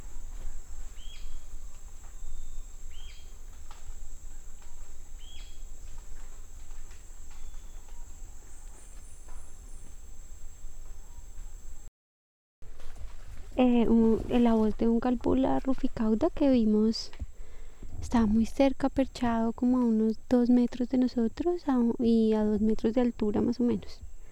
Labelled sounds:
Rufous-tailed Jacamar (Galbula ruficauda)
- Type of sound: call
- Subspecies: melanogenia
- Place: Comunidad Ecomanglar, Vereda La Plata, Municipio Buenaventura, Valle del Cauca, Colombia
- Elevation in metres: 70
- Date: 2014-07-05 08:00
- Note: perchado a 2 m de nosotros y a 2 m de altura. Bosque de tierra firme, Bosque humedo tropical